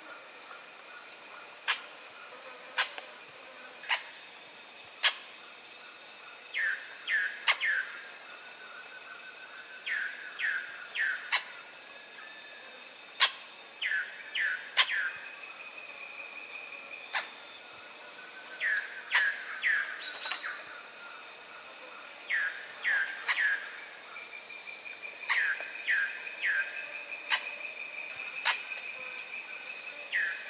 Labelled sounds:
Peruvian Recurvebill (Syndactyla ucayalae)
- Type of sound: call